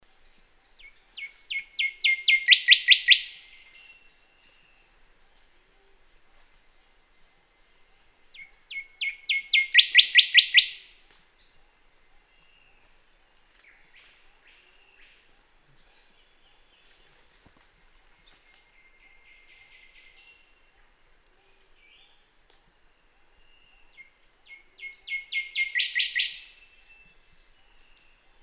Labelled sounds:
Regent Whistler (Pachycephala schlegelii)
- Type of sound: song
- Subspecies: schlegelii
- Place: Garden House, Arfak Mountains, Papua, Indonesia
- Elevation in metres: 1800
- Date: 2009-07-15 06:30